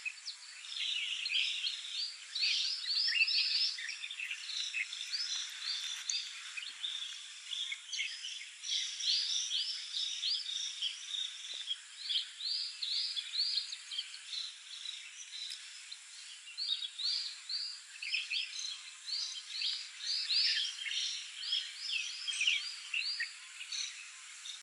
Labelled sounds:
Scarlet Minivet (Pericrocotus speciosus)
- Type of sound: song